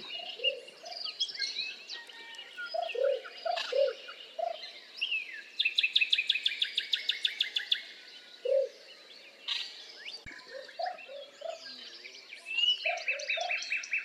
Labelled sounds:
Russet-crowned Motmot (Momotus mexicanus)
- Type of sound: call